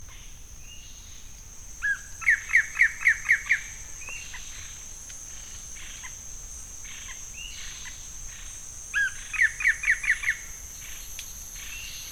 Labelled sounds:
Blackish Antbird (Cercomacroides nigrescens)
- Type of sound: song
- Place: Carajás, Salobo area, Pará, Brazil
- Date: 2005-01-12 12:00
- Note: ID certainty 100%. (Archiv. tape 352 side B track 45 seq. A)